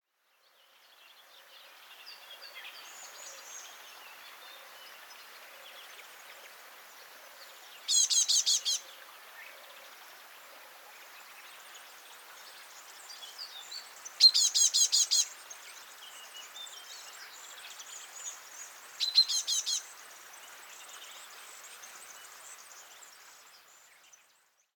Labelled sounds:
Great Tit (Parus major)
- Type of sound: call
- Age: adult
- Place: Córdoba, Córdoba, Andalucía, Spain
- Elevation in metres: 130
- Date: 2019-05-30
- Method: in the hand
- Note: Hábitat de bosque umbrío con abundante estrato de matorral encajonado en una garganta formada por el río Guadiato